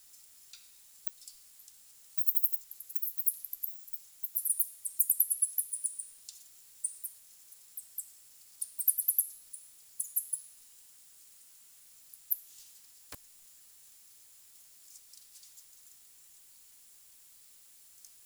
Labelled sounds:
Common Black Mastiff Bat (Molossus rufus)
- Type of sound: social call
- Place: Finca 63, Puntarenas Province, Costa Rica
- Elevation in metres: 30
- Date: 2023-06-02 18:00